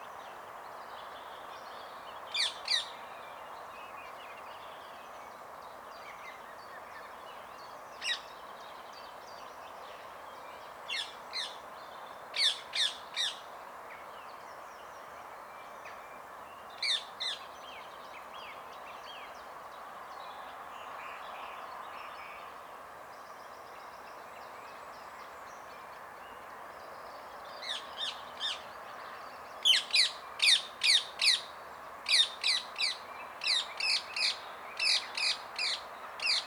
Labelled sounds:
Rose-ringed Parakeet (Psittacula krameri)